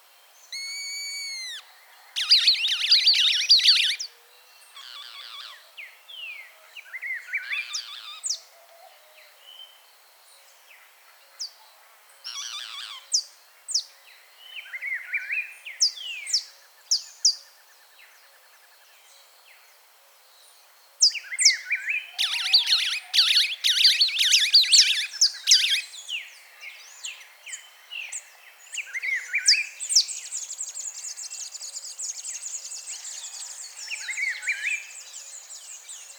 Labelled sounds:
Rusty-margined Flycatcher (Myiozetetes cayanensis)
- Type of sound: song